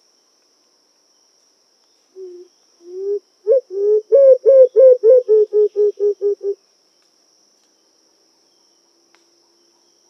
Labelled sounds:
Eastern Bronze-naped Pigeon (Columba delegorguei)
- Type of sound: song